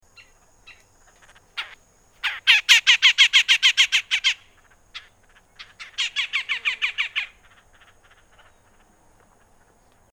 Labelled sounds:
Red-bellied Woodpecker (Melanerpes carolinus)
- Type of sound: call
- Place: National Key Deer Refuge, Big Pine Key, Monroe Co., Florida, United States
- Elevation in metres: 1
- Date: 2012-05-16 17:00
- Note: natural vocalization; slow rattle call from a close male